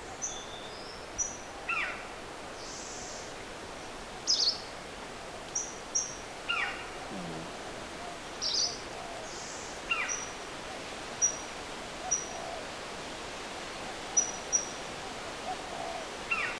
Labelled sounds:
White-bellied Woodpecker (Dryocopus javensis)
- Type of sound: call